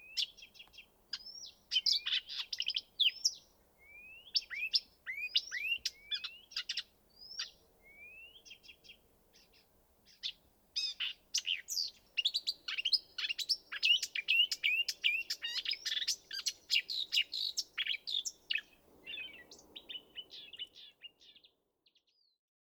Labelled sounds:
Marsh Warbler (Acrocephalus palustris)
- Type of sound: song